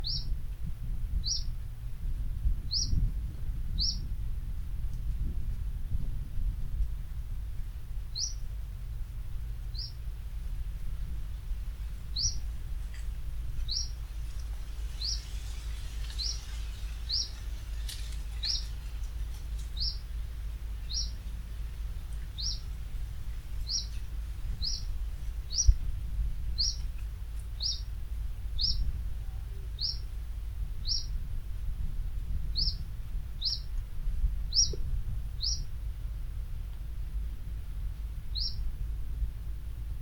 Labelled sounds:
Common Chiffchaff (Phylloscopus collybita)
- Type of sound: call
- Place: Massa Lubrense, Metropolitan City of Naples, Campania, Italy
- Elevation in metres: 190
- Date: 2022-12-26 13:30